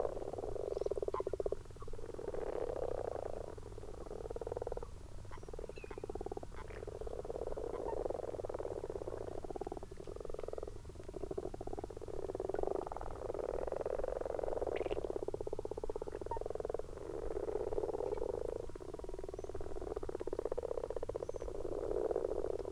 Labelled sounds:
Common Frog (Rana temporaria)
- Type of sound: advertisement call